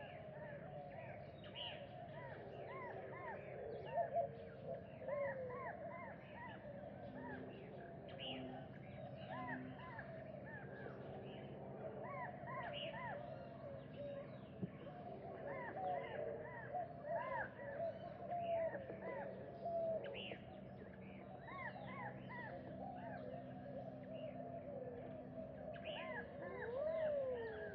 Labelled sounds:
Red-billed Pigeon (Patagioenas flavirostris)